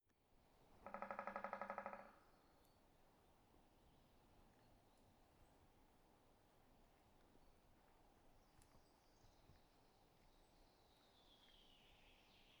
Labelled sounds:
Eurasian Three-toed Woodpecker (Picoides tridactylus)
- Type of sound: drumming
- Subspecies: tridactylus
- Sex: male
- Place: Sandra, Põhja-Sakala Rural Municipality, Viljandi maakond, Estonia
- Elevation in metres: 30
- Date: 2019-05-19 16:00